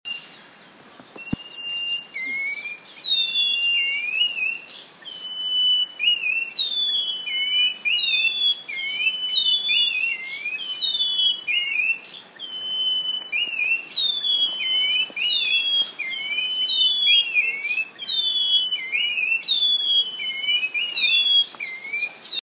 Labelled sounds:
Winifred's Warbler (Scepomycter winifredae)
- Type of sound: song
- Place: Uluguru Mts, nr Bunduki, Morogoro Region, Tanzania
- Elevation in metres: 1400
- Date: 2018-10-11 08:30